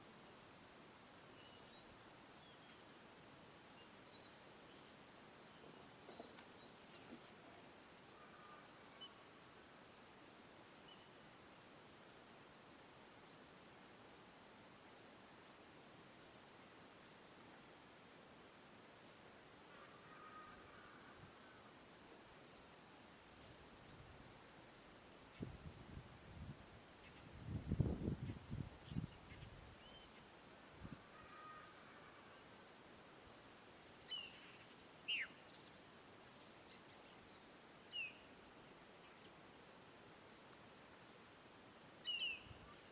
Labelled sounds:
White-throated Kingbird (Tyrannus albogularis)
- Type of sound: call, song
- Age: adult
- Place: Fazenda São Miguel, Itajá, Goiás, Brazil
- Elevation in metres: 550
- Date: 2024-01-20 15:31
- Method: in the hand